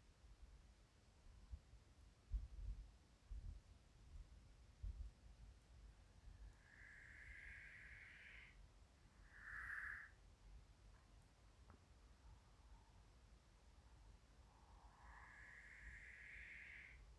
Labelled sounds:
Western Barn Owl (Tyto alba)
- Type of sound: call